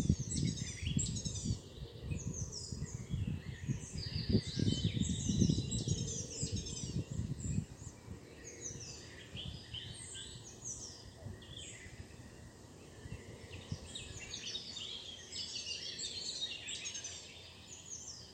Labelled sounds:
Great Tit (Parus major)
- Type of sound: song